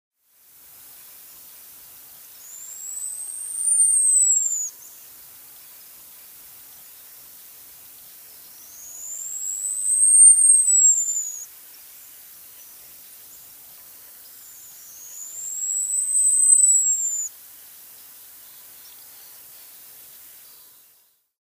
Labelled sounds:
Costa's Hummingbird (Calypte costae)
- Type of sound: call
- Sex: male
- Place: Beaver Hollow Rd, Jamul, San Diego County, California, United States
- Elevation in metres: 480
- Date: 2020-05-14 08:44
- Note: male seen before and after calling